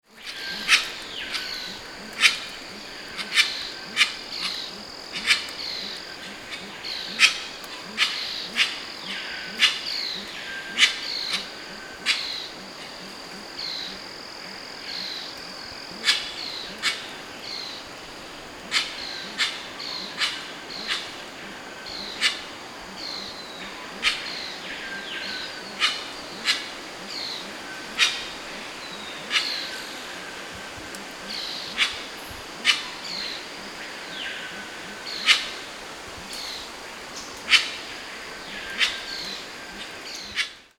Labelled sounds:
Grey-winged Trumpeter (Psophia crepitans)
- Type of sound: alarm call
- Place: Mont Itoupé, French Guiana
- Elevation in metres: 500
- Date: 2010-10-05